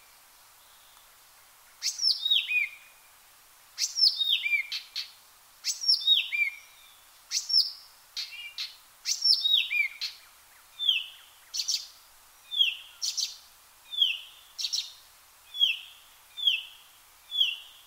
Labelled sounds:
Blyth's Reed Warbler (Acrocephalus dumetorum)